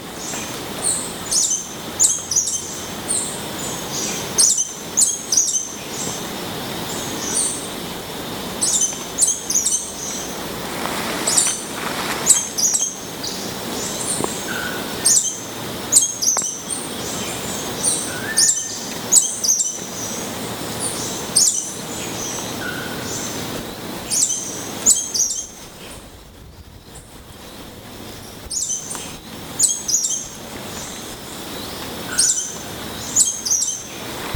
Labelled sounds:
Scale-throated Hermit (Phaethornis eurynome)
- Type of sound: song
- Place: RPPN Serra Bonita, Camacan, Bahia., Brazil
- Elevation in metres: 850
- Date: 2014-10-30 09:46